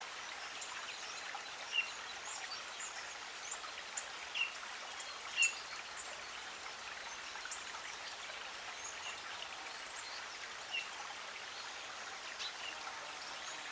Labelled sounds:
Eurasian Bullfinch (Pyrrhula pyrrhula)
- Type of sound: call
- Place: Córdoba (near Santa María de Trassierra), Córdoba, Andalucía, Spain
- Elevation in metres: 360
- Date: 2020-02-04